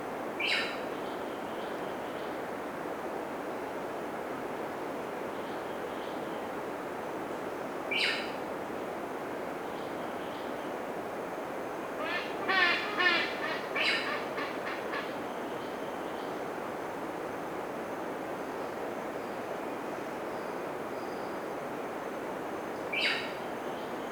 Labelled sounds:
Common Square-tailed Drongo (Dicrurus ludwigii)
- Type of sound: call
- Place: Funo camp, Chita Forest, southern Udzungwa Scarp, Tanzania
- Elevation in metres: 896
- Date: 2019-07-05 06:38